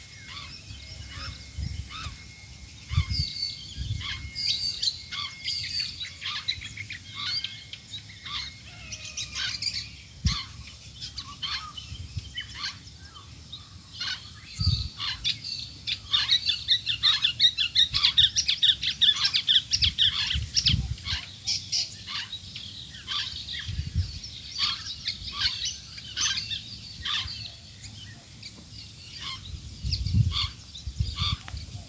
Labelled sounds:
White-browed Crake (Poliolimnas cinereus)